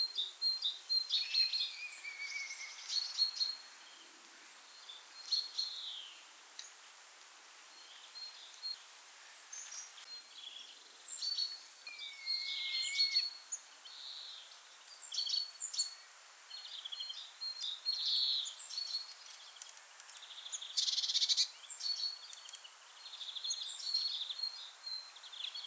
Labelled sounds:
Great Tit (Parus major)